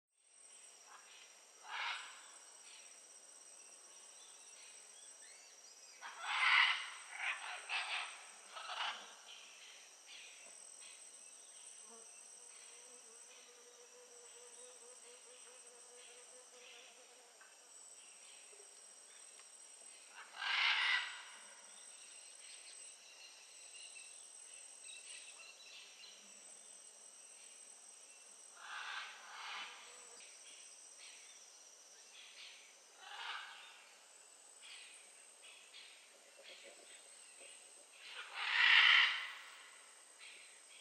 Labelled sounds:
Scarlet Macaw (Ara macao)
- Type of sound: call
- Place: ARCC, Madre de Dios, Peru
- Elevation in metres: 240
- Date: 2013-03-02 14:59